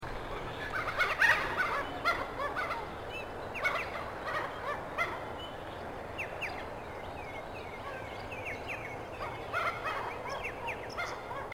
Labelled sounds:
Long-billed Corella (Cacatua tenuirostris)
- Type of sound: flight call
- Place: Echuca, Campaspe Shire, Victoria, Australia
- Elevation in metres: 100
- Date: 2020-07-06 16:15